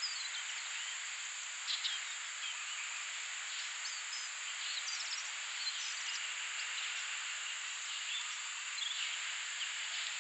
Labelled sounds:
Asian Brown Flycatcher (Muscicapa dauurica)
- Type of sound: subsong